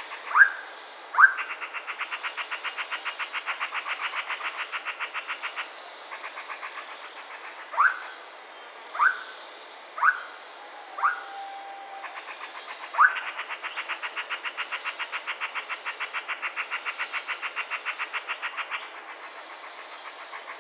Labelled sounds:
Rusty-cheeked Scimitar Babbler (Erythrogenys erythrogenys)
- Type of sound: call